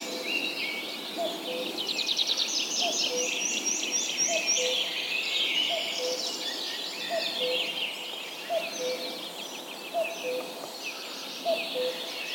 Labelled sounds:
Tree Pipit (Anthus trivialis)
- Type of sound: song
- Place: Augsburg, Siebentischwald, near Alte Schiessheide, Germany
- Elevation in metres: 500
- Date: 2014-05-10 07:30